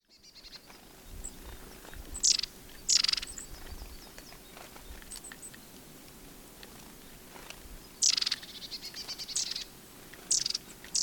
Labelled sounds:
Long-tailed Tit (Aegithalos caudatus)
- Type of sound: call
- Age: adult
- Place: Ylöjärvi, Tampere, Pirkanmaa, Finland
- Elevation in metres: 110
- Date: 2021-02-03 14:00
- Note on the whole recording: 3 birds eating nuts & fat